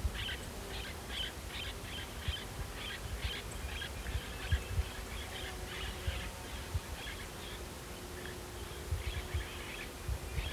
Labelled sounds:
Red-billed Parrot (Pionus sordidus)
- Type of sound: flight call